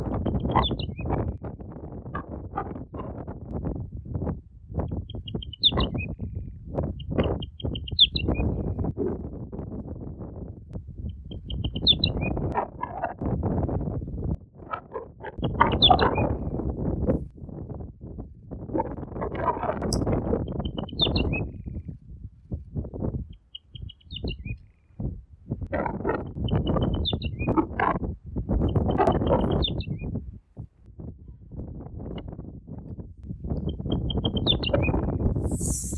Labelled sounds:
Barlow's Lark (Calendulauda barlowi)
- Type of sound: song
- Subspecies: patae
- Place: Richtersveld Local Municipality, Namakwa, Northern Cape, South Africa
- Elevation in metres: 100
- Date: 2020-10-28 12:05